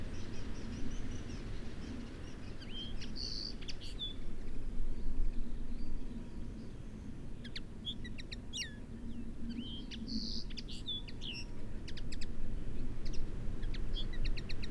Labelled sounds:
Common Linnet (Linaria cannabina)
- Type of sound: call, flight call, song
- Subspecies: cannabina
- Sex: female, male
- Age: adult
- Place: Ryedale District (near West Lutton), North Yorkshire, England, United Kingdom
- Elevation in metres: 80
- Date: 2023-03-31 07:50
- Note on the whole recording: Linnet call ... song ... not edited ... background noise